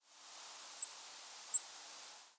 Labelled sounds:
Goldcrest (Regulus regulus)
- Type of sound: nocturnal flight call
- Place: Tartu, Tartu City, Tartu maakond, Estonia
- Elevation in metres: 60
- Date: 2021-09-15 02:00